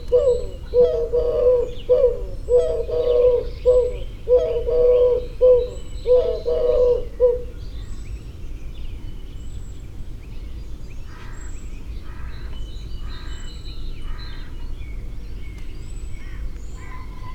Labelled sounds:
Eurasian Collared Dove (Streptopelia decaocto)
- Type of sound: song
- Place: Ryedale District (near Helperthorpe), North Yorkshire, England, United Kingdom
- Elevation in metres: 80
- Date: 2009-02-24 06:47